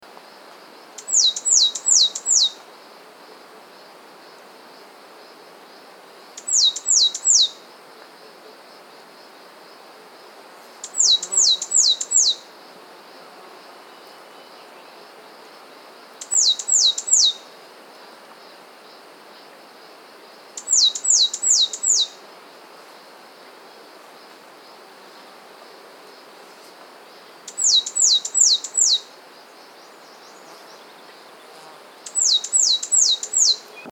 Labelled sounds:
Yellow-bellied Tit (Pardaliparus venustulus)
- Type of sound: song
- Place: Foping road tunnel area, Xian Shi, Shaanxi Sheng, China
- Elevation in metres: 2000
- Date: 2016-05-17 09:00